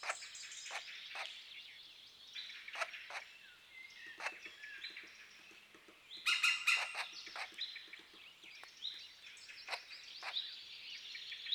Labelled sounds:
European Green Woodpecker (Picus viridis)